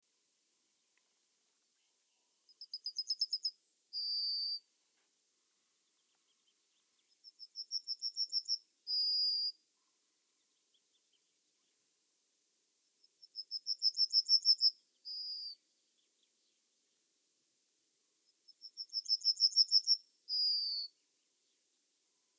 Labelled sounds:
Yellowhammer (Emberiza citrinella)
- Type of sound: song
- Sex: male
- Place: Nes, Ringsaker, County of Hedmark, Norway
- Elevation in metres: 260
- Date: 2018-04-12 14:00